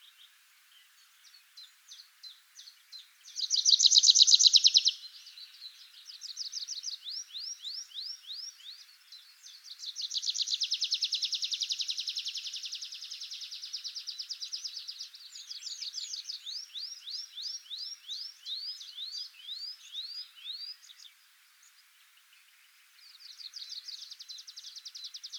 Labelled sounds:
Tree Pipit (Anthus trivialis)
- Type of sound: song